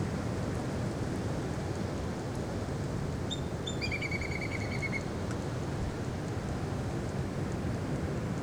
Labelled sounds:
Little Grebe (Tachybaptus ruficollis)
- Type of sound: call, flight call, nocturnal flight call
- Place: Arrondissement de la Rochelle (near Saint-Xandre), Charente-Maritime, Nouvelle-Aquitaine, France
- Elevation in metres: 20
- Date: 2024-02-11 00:55